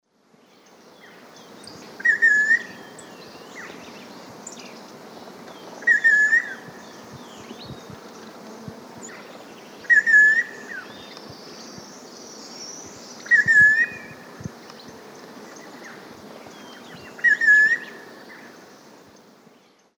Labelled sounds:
Watkins's Antpitta (Grallaria watkinsi)
- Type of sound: call, calls
- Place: Loja: Celica-Macará road, Ecuador
- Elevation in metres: 1200